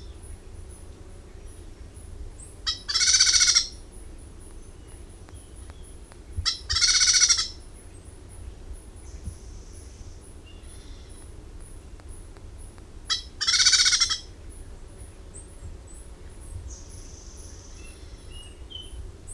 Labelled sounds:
Grass-green Tanager (Chlorornis riefferii)
- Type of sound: song